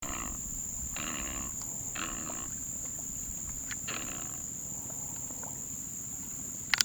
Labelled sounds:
Great Egret (Ardea alba)
- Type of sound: call
- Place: Agua Azul, Santa Cruz de Yojoa, Cortés, Honduras
- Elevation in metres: 650
- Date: 2016-05-28 08:00